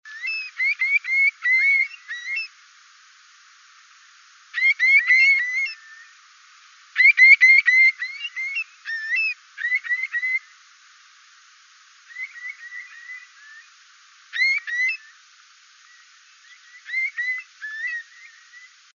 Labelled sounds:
Eurasian Curlew (Numenius arquata)
- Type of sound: call
- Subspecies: arquata
- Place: Cresswell Pond, Northumberland, United Kingdom
- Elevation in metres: 4
- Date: 2010-12-08 15:30